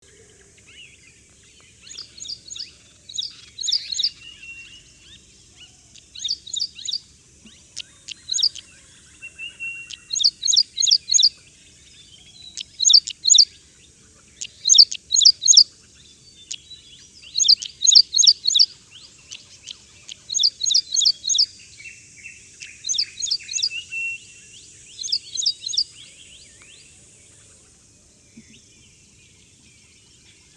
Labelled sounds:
Ashy Prinia (Prinia socialis)
- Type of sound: call
- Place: Bondla Wildlife Sanctuary, North Goa, Goa, India
- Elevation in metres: 320
- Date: 2011-05-21 10:00